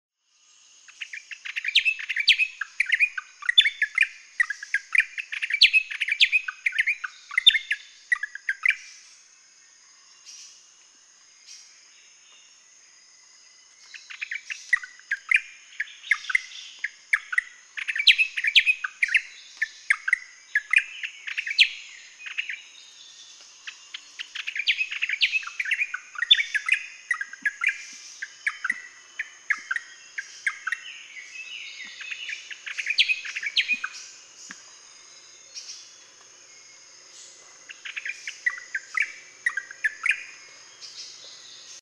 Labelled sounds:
Bronzed Drongo (Dicrurus aeneus)
- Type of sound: song
- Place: Danum Valley, Sabah, Borneo, Malaysia
- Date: 2017-02-17 08:00